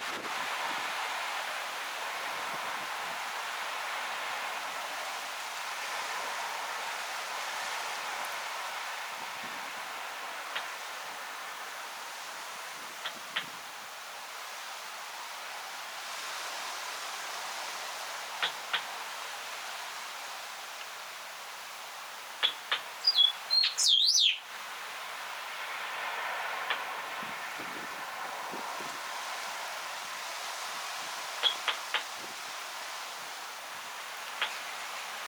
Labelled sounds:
Long-tailed Meadowlark (Leistes loyca)
- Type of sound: song